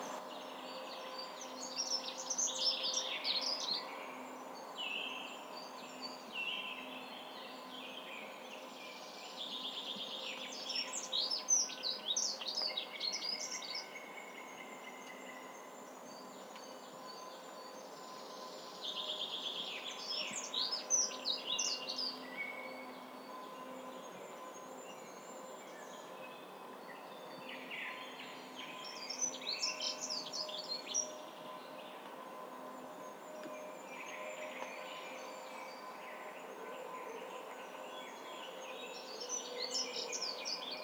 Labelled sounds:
Dunnock (Prunella modularis)
- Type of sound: song
- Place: Fischach (near Augsburg), Schwaben, Bayern, Germany
- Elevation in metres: 500
- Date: 2016-06-14 06:00
- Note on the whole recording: in beech wood -- sound was trapped .(hab.AA) ...vielen dank an 'katha u. max', die meinen recorder vorort brachten!